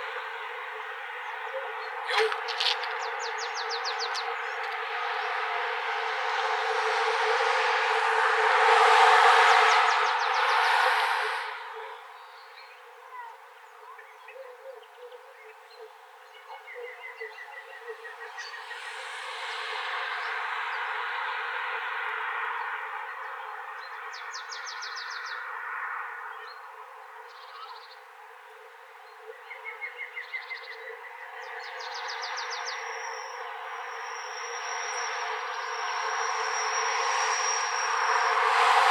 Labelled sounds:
Marsh Tit (Poecile palustris)
- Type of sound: song